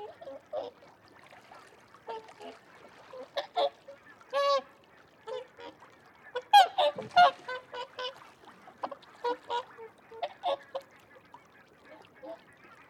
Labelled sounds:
Whooper Swan (Cygnus cygnus)
- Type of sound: call